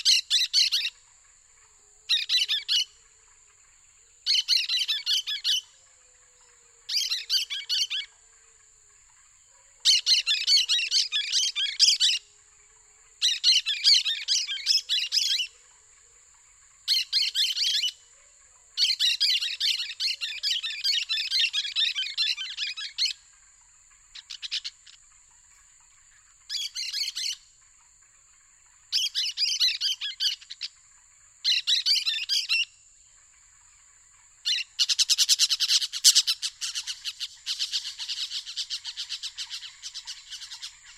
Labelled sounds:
Orange-chinned Parakeet (Brotogeris jugularis)
- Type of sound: song